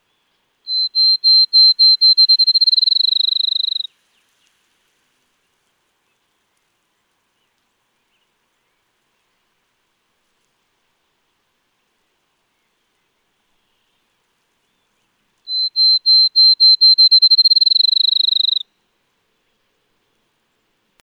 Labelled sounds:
Field Sparrow (Spizella pusilla)
- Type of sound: song